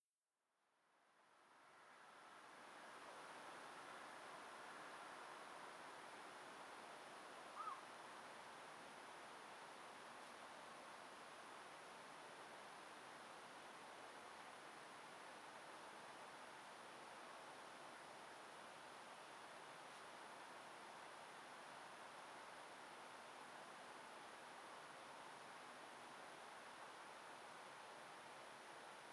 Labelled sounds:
Eurasian Bittern (Botaurus stellaris)
- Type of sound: nocturnal flight call
- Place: Poznań, Poznań, wielkopolskie, Poland
- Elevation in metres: 90
- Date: 2019-09-03 02:46
- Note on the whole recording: Nocturnal flight calls in 7 and 48 sec. High Pass Filter (12dB/1000Hz)